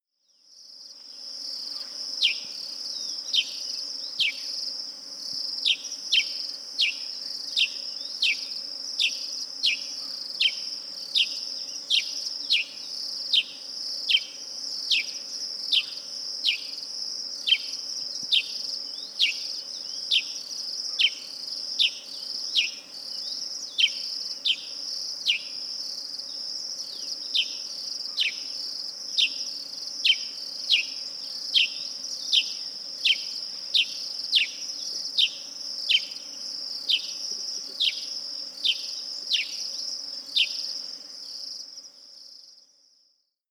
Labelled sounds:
Southern Grey-headed Sparrow (Passer diffusus)
- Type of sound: call
- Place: Chitengo, Gorongosa, Sofala, Mozambique
- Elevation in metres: 40
- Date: 2020-02-20 05:35
- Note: High Pass Filter (24dB/250Hz)